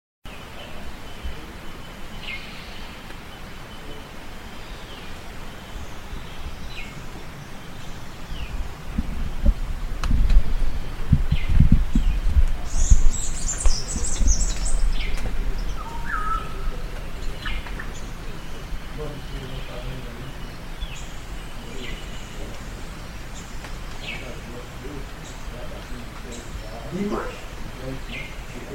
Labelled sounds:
Chestnut-winged Starling (Onychognathus fulgidus)
- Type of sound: call
- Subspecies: fulgidus
- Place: Monte Carmo, Sao Tome
- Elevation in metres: 130
- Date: 2013-04-29 07:30